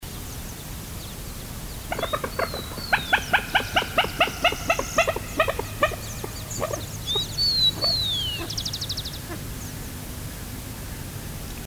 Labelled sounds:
Common Gallinule (Gallinula galeata)
- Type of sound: song
- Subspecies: pauxilla
- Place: Finca El Emporio (represa), Villa de Leyva, Boyaca, Colombia
- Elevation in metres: 2000
- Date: 2002-06-04